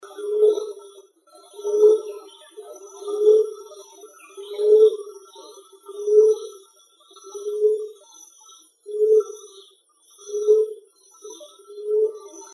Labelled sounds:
Common Emerald Dove (Chalcophaps indica)
- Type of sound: call
- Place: Netravali Verli road south goa, India
- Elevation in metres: 200
- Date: 2014-08-24 08:30